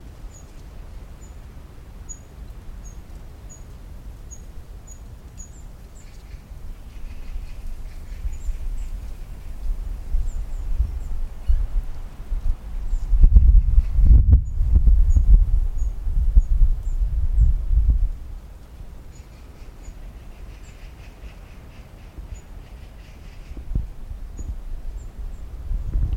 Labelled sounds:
Olive-backed Pipit (Anthus hodgsoni)
- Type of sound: call, flight call
- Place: Lieyu Township, Kinmen County, Taiwan
- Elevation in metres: 50
- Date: 2022-12-30 10:02